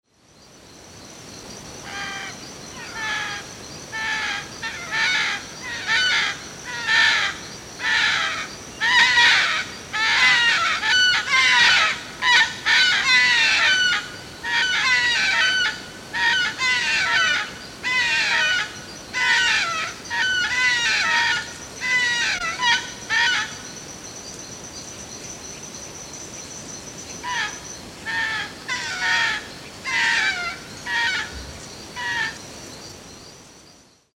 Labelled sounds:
Red-throated Caracara (Ibycter americanus)
- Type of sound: duet
- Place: Guayas: Cerro Blanco, Ecuador
- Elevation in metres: 300